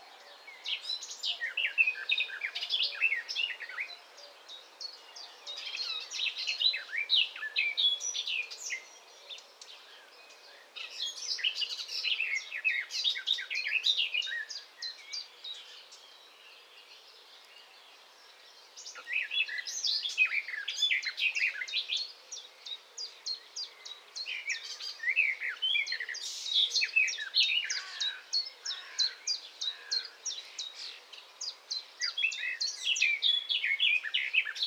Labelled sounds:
Garden Warbler (Sylvia borin)
- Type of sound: song